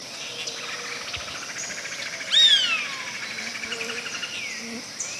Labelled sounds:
Crane Hawk (Geranospiza caerulescens)
- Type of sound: call
- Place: Singayta, San Blas, Nayarit, Mexico
- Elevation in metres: 50
- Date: 2002-03-31 09:00
- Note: ID certainty 100%. (Archiv. tape 144 side B track 37 seq. A)